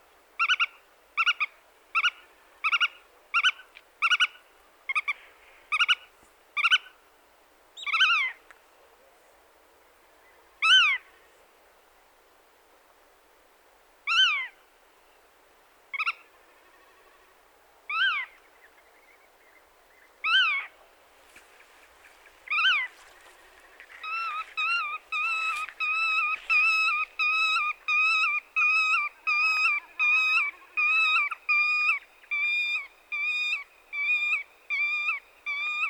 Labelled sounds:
Black-tailed Godwit (Limosa limosa)
- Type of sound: call